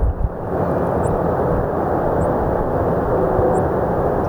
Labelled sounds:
Brewer's Sparrow (Spizella breweri)
- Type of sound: call, flight call
- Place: Griffith Park (near Los Angeles), Los Angeles County, California, United States
- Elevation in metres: 300
- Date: 2022-11-05 08:00